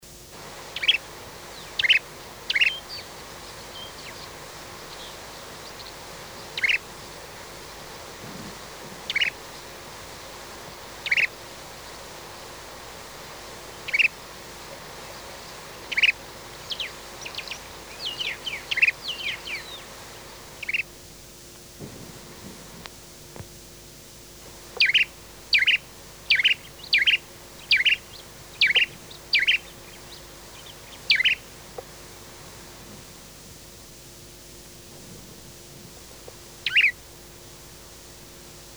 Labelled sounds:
Superciliated Wren (Cantorchilus superciliaris)
- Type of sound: song
- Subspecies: baroni
- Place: Lambayeque: near Puerto Etén, Peru
- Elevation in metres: 5
- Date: 1983-08-28